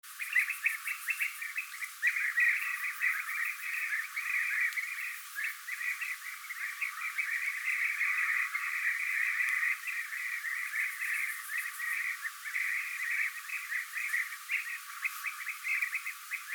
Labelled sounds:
European Bee-eater (Merops apiaster)
- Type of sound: flight call
- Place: Novokhopyorsky District, Voronezhskaya oblast, Russian Federation
- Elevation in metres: 80
- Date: 2014-08-25 20:00